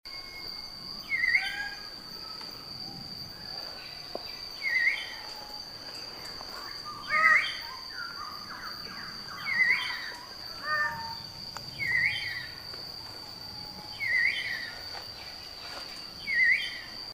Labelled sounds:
Black-capped Lory (Lorius lory)
- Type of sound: call
- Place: Varirata National Park, National Capital District, Papua New Guinea
- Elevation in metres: 700
- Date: 2009-07-22 09:00